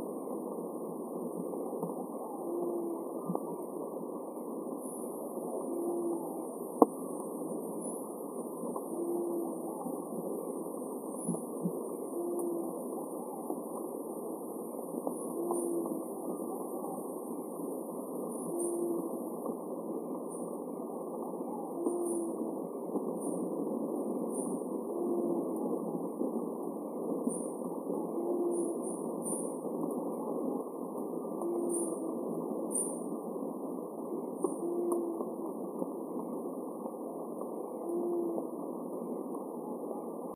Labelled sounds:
Ruddy Quail-Dove (Geotrygon montana)
- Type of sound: song